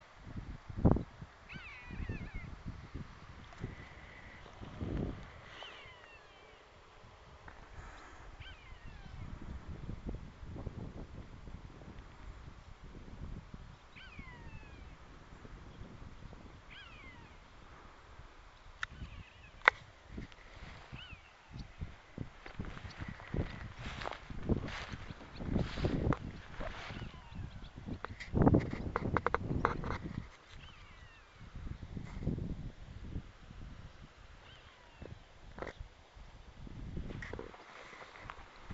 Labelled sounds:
Common Buzzard (Buteo buteo)
- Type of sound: flight call
- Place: Komsomolskiy rayon, Хабаровский край, Russian Federation
- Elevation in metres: 120
- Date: 2013-08-01 12:00